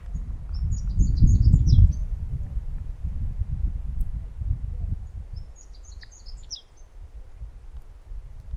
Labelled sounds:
Rock Bunting (Emberiza cia)
- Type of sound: song
- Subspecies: cia
- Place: Jelesnicka klisura, (near Čukljenik), Nišavski okrug, Serbia
- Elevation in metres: 380
- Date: 2017-06-16 16:30